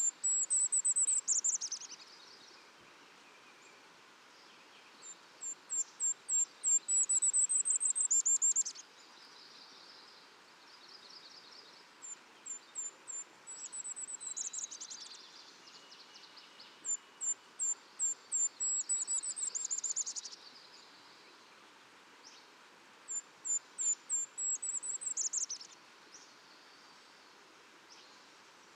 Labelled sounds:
Golden-crowned Kinglet (Regulus satrapa)
- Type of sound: song